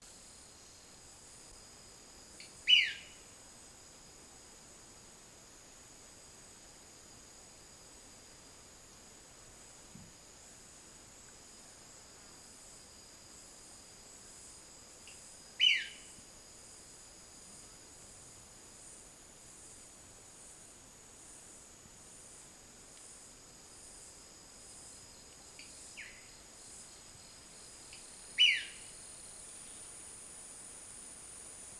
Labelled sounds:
Brownish Twistwing (Cnipodectes subbrunneus)